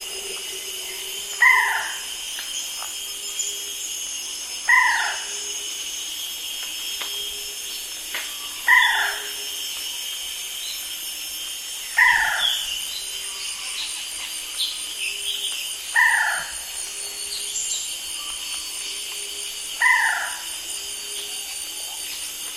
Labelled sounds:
Malayan Banded Pitta (Hydrornis irena)
- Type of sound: call
- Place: Taman Negara, Sungai Relau, Merapoh, Pahang, Malaysia
- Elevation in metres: 180
- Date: 2013-09-08 10:30